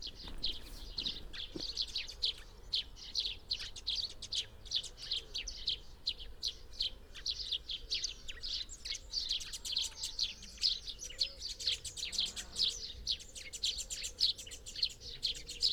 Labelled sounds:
Eurasian Tree Sparrow (Passer montanus)
- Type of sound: call
- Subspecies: montanus
- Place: Ryedale District (near Weaverthorpe), North Yorkshire, England, United Kingdom
- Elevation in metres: 100
- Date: 2020-05-20 07:25